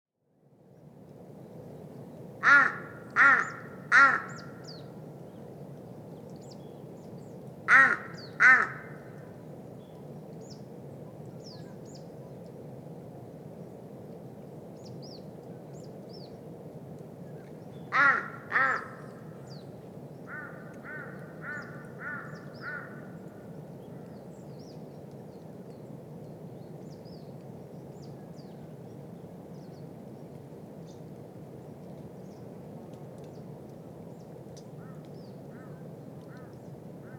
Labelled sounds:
Large-billed Crow (Corvus macrorhynchos)
- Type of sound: call
- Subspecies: intermedius
- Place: Polangpati, Rasuwa, Bagmati Province, Nepal
- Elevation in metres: 3100
- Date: 2023-03-06 10:30